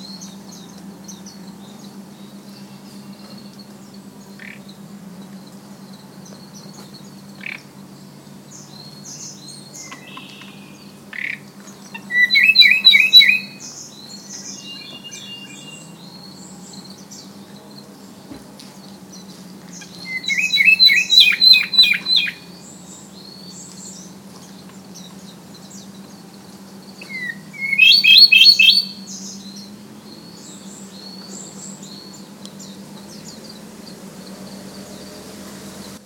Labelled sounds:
Ryukyu Robin (Larvivora komadori)
- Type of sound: call, song
- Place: Amami National forest, north part of Amami, Japan
- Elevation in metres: 260
- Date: 2018-03-04 08:00
- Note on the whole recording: Probably same bird as in XC408897. The somewhat frog-like calls prior to the songs are believed to be also this species